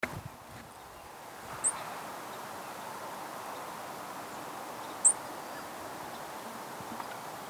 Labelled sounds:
Vesper Sparrow (Pooecetes gramineus)
- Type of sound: flight call
- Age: adult
- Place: Trout Brook Valley Conservation Area, Easton, Fairfield County, Connecticut, United States
- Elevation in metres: 100
- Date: 2020-04-04 10:30
- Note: Giving flight call while perched in vines in a hedgerow by a farm field. This bird is an overwintering individual that has been here since at least December. Recording unmodified, made with Olympus WS-823